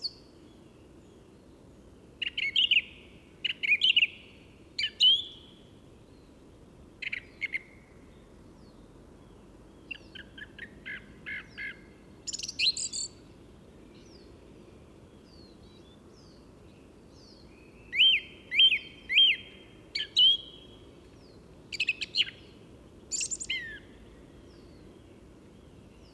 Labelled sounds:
Song Thrush (Turdus philomelos)
- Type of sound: song